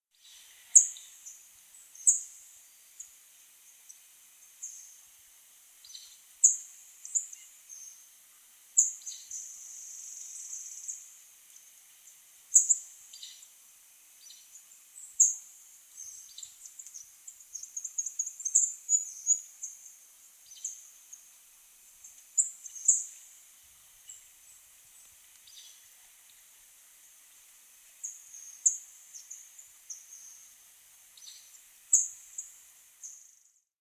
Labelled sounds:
Blue-winged Mountain Tanager (Anisognathus somptuosus)
- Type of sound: call
- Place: Abra Patricia road, San Martín, Peru
- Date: 2007-12-29 11:00
- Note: ID certainty 100%. (Archiv. tape 523 side A track 130 seq. A)